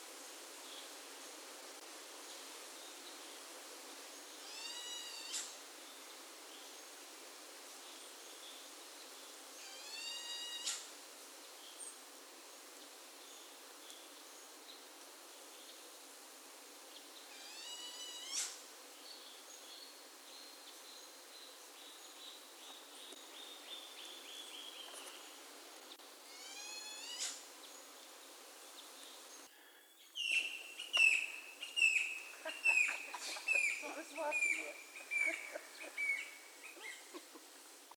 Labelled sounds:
White-throated Woodcreeper (Xiphocolaptes albicollis)